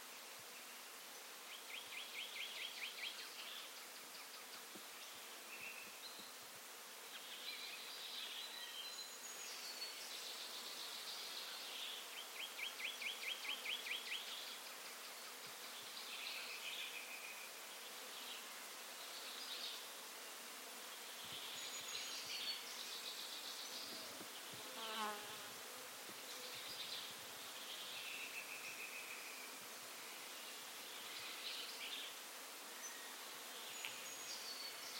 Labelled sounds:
Northern Cardinal (Cardinalis cardinalis)
- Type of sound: song
- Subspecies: superbus
- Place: Bill Williams River NWR, Arizona, United States
- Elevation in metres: 140
- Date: 2014-04-19 08:30
- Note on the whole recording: Natural song from a bird on territory at the far western edge of the species' range. Open riparian forest (cottonwood-willow) with strong Prosopis and Baccharis understory components